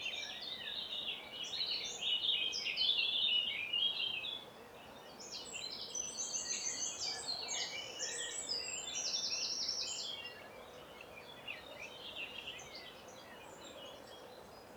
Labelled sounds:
Common Wood Pigeon (Columba palumbus)
- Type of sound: song